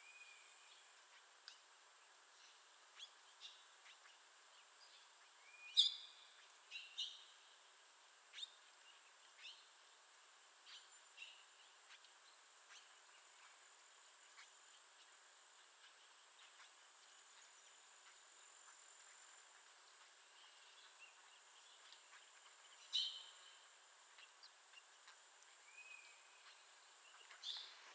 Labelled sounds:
Mexican Jay (Aphelocoma wollweberi)
- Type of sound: call